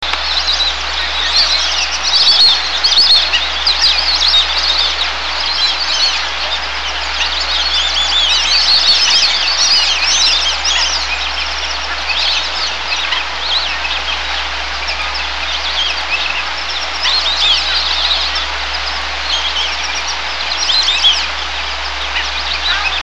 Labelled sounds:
White-faced Whistling Duck (Dendrocygna viduata)
- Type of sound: flight call
- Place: Instituto Ricardo Brennand, Recife, state of Pernambuco, Brazil
- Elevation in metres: 0
- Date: 2006-09-10 15:00
- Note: Several birds at dam with many exotic species of anatidae like Alopochen aegyptiacus